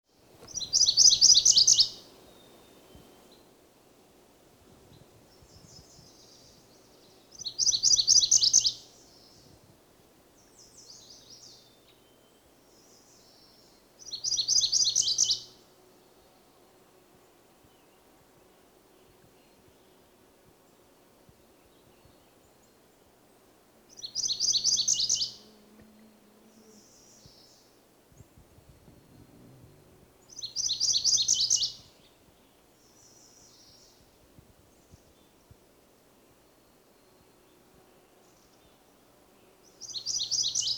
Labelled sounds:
MacGillivray's Warbler (Geothlypis tolmiei)
- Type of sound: song
- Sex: male
- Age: adult
- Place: Tyaughton Lake, British Columbia, Canada
- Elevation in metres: 1100
- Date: 1990-07-15 08:30
- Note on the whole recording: Stereo with two Sennheiser mics. Alalog cassette tape